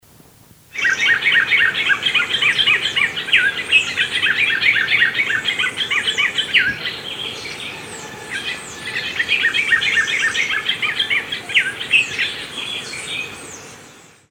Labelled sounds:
Blue-grey Saltator (Saltator coerulescens)
- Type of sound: chatter
- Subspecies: azarae
- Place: Morona-Santiago: Limón-Santa Susana de Chiviaza road, Ecuador
- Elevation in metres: 1000
- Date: 1997-03-16 06:20